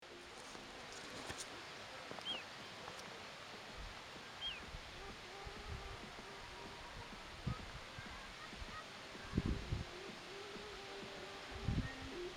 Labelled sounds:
Little Ringed Plover (Charadrius dubius)
- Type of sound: call, flight call
- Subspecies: curonicus
- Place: Toky, Pidvolochys'kyi district, Ternopil's'ka oblast, Ukraine
- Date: 2016-07-10 18:50
- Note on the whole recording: bird runs among the grass